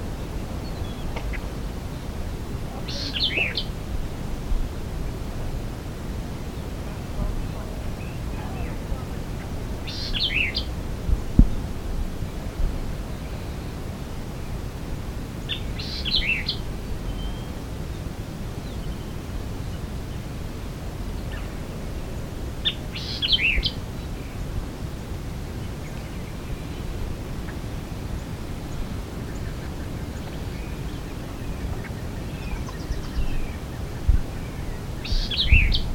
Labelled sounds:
White-eyed Vireo (Vireo griseus)
- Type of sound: song